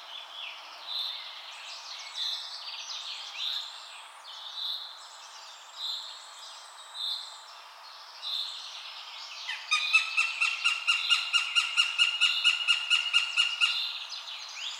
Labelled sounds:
Northern Goshawk (Accipiter gentilis)
- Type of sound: call